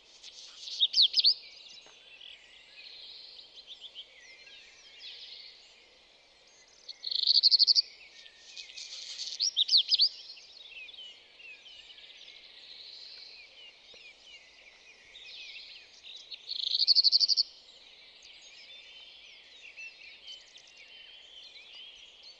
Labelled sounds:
Black Redstart (Phoenicurus ochruros)
- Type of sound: song